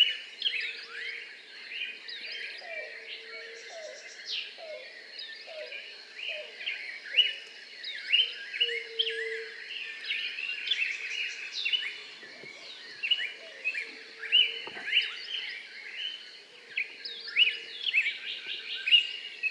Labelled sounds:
Yellow-billed Cuckoo (Coccyzus americanus)